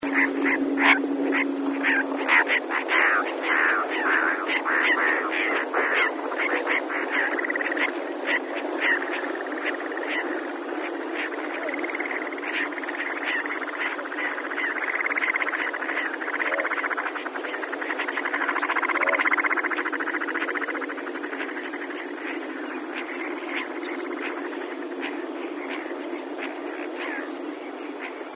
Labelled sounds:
Sand-colored Nighthawk (Chordeiles rupestris)
- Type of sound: call, song
- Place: Itaituba, Para, Brazil
- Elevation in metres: 150
- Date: 2012-07-28 16:00